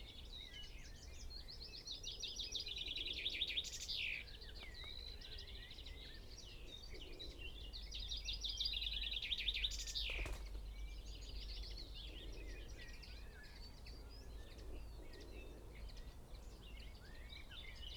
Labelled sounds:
Willow Warbler (Phylloscopus trochilus)
- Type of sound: song